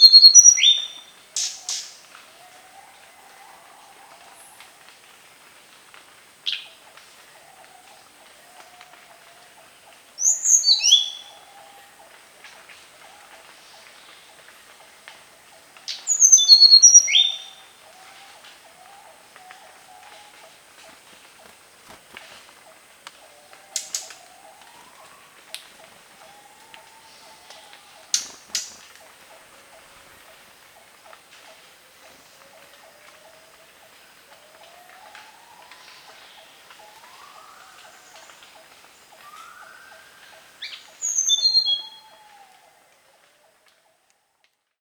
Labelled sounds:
Indochinese Blue Flycatcher (Cyornis sumatrensis)